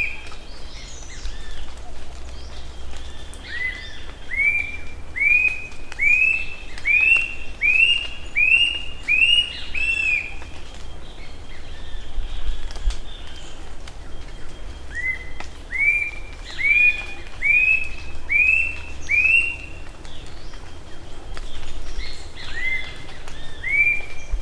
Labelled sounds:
Grey-hooded Attila (Attila rufus)
- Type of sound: song